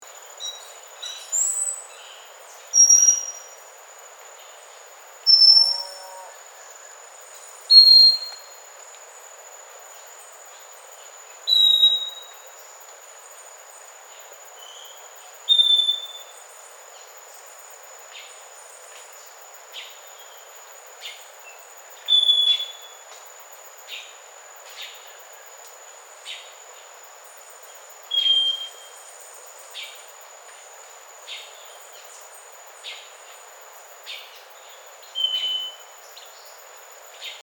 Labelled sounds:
Southern Nightingale-Wren (Microcerculus marginatus)
- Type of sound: song
- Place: Rio Silanche, Pedro Vicente Maldonado, Pichincha, Ecuador
- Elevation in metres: 400
- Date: 2008-01-14 07:50